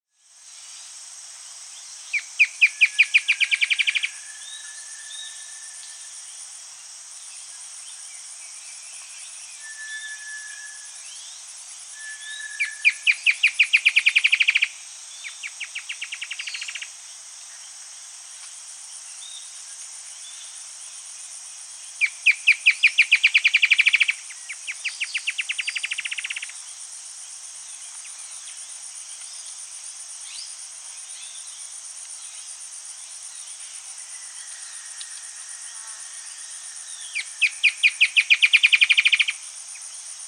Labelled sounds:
Dugand's Antwren (Herpsilochmus dugandi)
- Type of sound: song
- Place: La Selva lodge, Napo, Ecuador
- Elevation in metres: 200
- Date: 1992-12-25
- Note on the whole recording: ID certainty 100%. (Archiv. tape 35 side B track 15 seq. A)